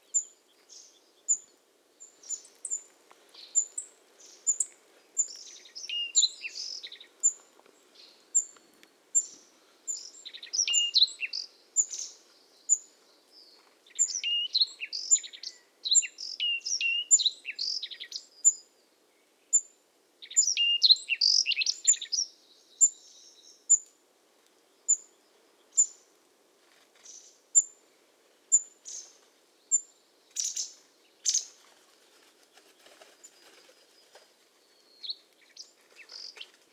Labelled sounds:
Black-faced Bunting (Emberiza spodocephala)
- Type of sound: song